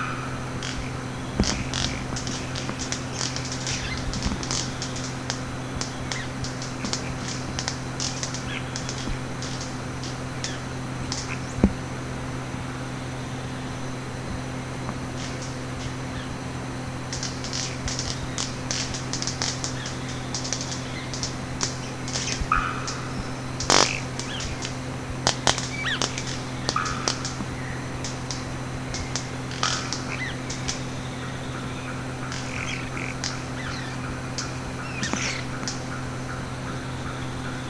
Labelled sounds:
White-bearded Manakin (Manacus manacus)
- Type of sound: lekking